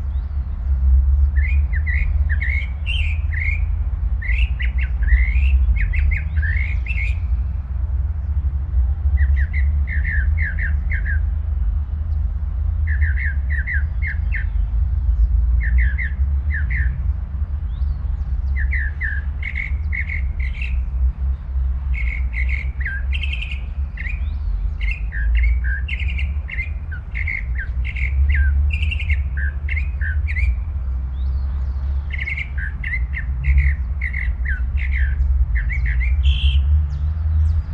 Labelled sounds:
Tropical Mockingbird (Mimus gilvus)
- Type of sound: song